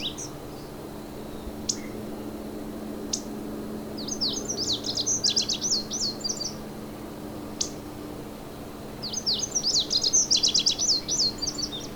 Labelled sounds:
Indigo Bunting (Passerina cyanea)